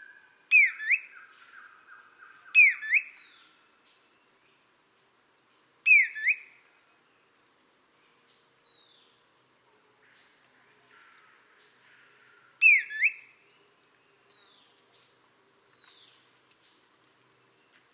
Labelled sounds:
Varzea Schiffornis (Schiffornis major)
- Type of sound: song